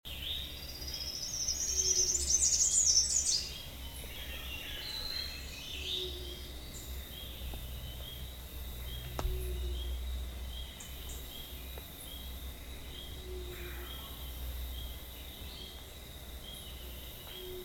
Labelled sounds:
Three-striped Warbler (Basileuterus tristriatus)
- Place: Vereda El Laurel, Hacienda Termópilas, Colombia
- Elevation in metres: 2250
- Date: 2002-02-25